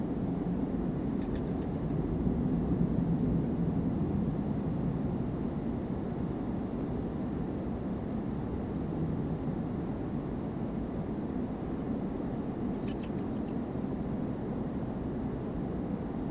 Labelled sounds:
Fieldfare (Turdus pilaris)
- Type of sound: flight call, nocturnal flight call
- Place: Cimetière du Père Lachaise, France
- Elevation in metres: 90
- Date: 2024-04-04 01:47